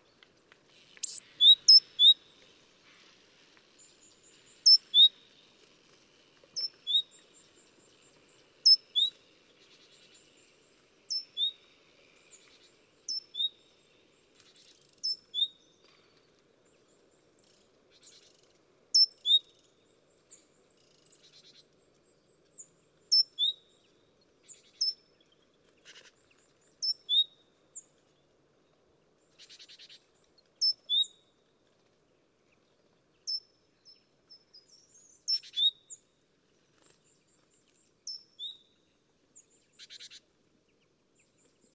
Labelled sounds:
Great Tit (Parus major)
- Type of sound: call